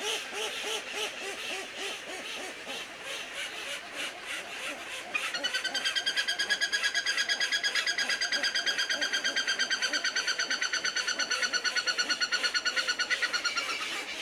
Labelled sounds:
Westland Petrel (Procellaria westlandica)